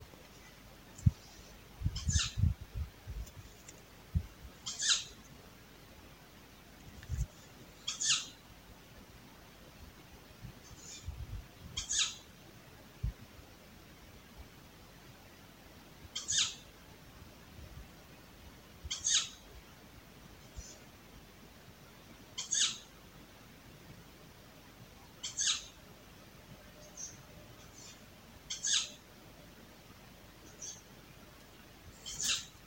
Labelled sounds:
Tawny Owl (Strix aluco)
- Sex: female
- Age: juvenile
- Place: Grabels, Hérault, Occitanie, France
- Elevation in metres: 90
- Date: 2021-06-20 04:00
- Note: The recording has not been modified, except for increasing the volume. The call was heard almost all night, from 10 pm to 5 am, in a clear Pinus halepensis forest